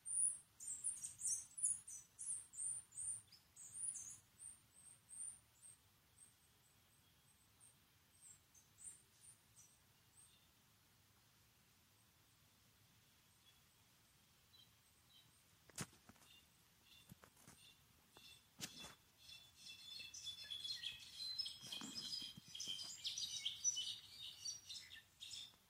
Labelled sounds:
Green-striped Brushfinch (Arremon virenticeps)